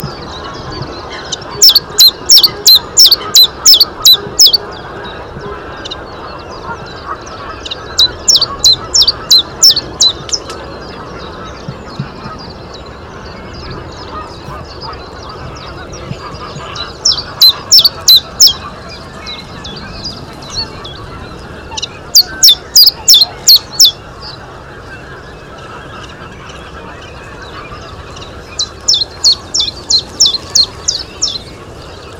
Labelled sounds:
Common Chiffchaff (Phylloscopus collybita)
- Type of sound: song
- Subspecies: collybita
- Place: Lexmond, Vijfheerenlanden, Utrecht, Netherlands
- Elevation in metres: 0
- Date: 2021-03-28 07:15